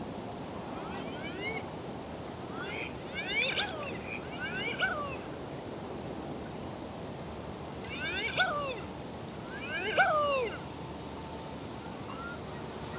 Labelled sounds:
Common Pochard (Aythya ferina)
- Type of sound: Nocturnal calls
- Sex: male
- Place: Arrondissement de Montbard (near Époisses), Côte-d'Or, Bourgogne-Franche-Comté, France
- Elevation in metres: 240
- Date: 2022-03-15 04:45